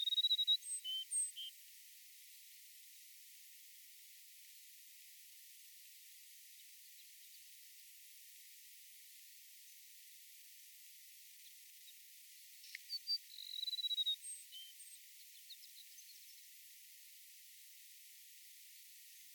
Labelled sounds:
Cassin's Sparrow (Peucaea cassinii)
- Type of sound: song